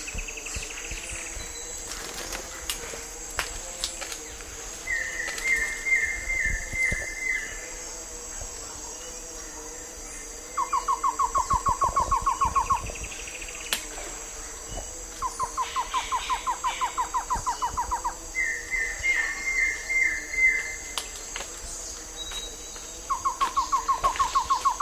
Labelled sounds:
Cocha Antshrike (Thamnophilus praecox)
- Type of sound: song